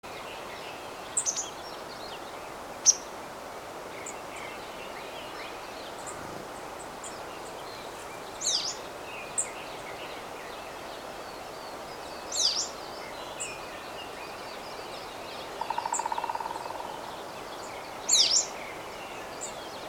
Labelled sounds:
White Wagtail (Motacilla alba)
- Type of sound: call, flight call, song
- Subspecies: leucopsis
- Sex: male
- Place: Mikhaylovskiy rayon, Primorskiy kray, Russian Federation
- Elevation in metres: 260
- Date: 2015-04-28 06:30